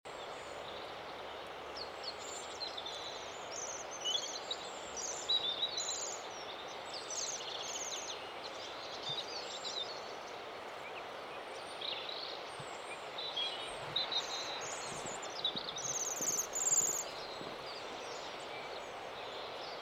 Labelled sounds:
Bohemian Waxwing (Bombycilla garrulus)
- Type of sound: call
- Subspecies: garrulus
- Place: Drochaid Neithich, Strath Spè, Na Gaidhealtachd, Scotland, United Kingdom
- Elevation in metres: 220
- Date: 2021-03-03 11:19
- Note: A group of four Waxwings roosting in a tree then flew down to feed